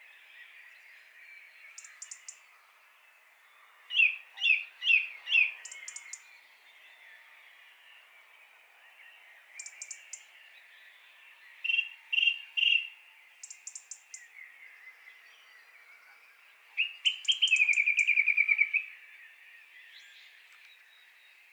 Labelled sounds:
Song Thrush (Turdus philomelos)
- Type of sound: song